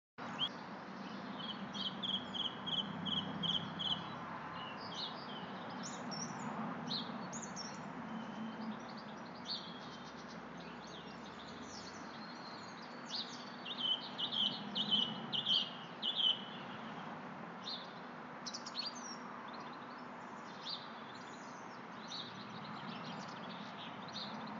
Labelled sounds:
Song Thrush (Turdus philomelos)
- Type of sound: song
- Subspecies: clarkei
- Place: Oakham, Rutland, England, United Kingdom
- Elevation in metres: 110
- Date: 2019-03-19 15:14